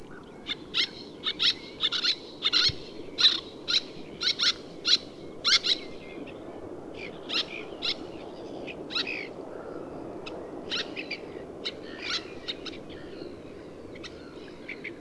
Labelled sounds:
Little Tern (Sternula albifrons)
- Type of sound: flight call
- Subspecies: albifrons
- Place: Titchwell, Norfolk, United Kingdom
- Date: 2017-06-30